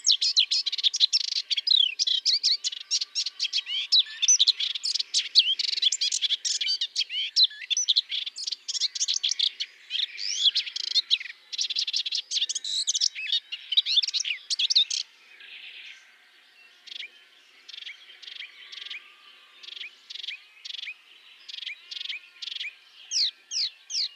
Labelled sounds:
Melodious Warbler (Hippolais polyglotta)
- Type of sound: song